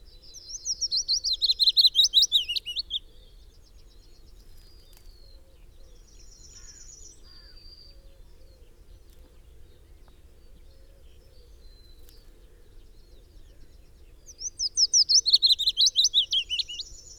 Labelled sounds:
Willow Warbler (Phylloscopus trochilus)
- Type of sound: song